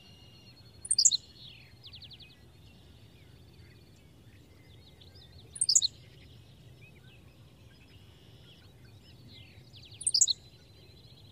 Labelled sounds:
Henslow's Sparrow (Centronyx henslowii)
- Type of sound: song